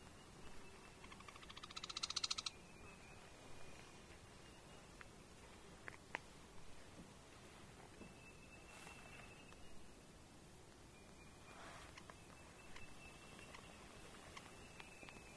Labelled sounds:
Flammulated Treehunter (Thripadectes flammulatus)
- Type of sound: song